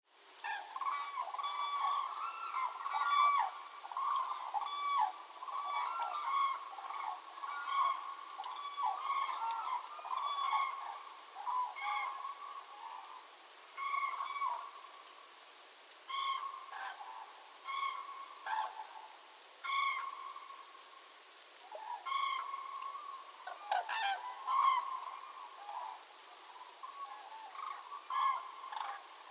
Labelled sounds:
Common Crane (Grus grus)
- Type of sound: flight call
- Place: Lümanda vald, Saaremaa, Estonia
- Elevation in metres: 0
- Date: 2017-08-24 20:33
- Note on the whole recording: Evening migration. Close from 0:38. Recorded from webcam Beaver (Kobras), Lümanda vald, Saaremaa, Estonia